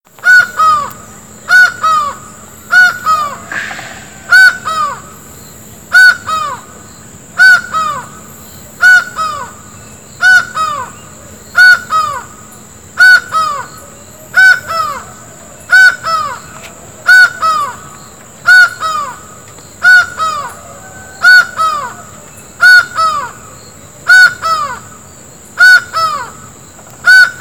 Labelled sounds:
Laughing Falcon (Herpetotheres cachinnans)
- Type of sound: song
- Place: Cupica, Choco, Colombia
- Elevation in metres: 180
- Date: 2020-08-20 07:42